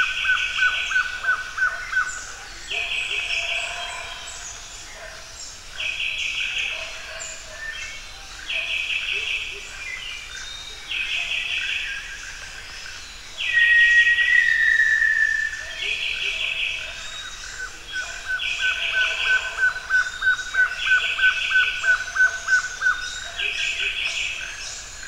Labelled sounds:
Gartered Trogon (Trogon caligatus)
- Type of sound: ID certainty 100%. (Archiv. tape 162 side B track 39 seq. B)